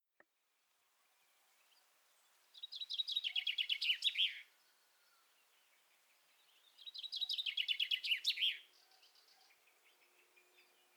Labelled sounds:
Common Chaffinch (Fringilla coelebs)
- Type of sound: song
- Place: Cumeeira, Penela, Coimbra, Portugal
- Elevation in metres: 260
- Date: 2018-04-01 09:15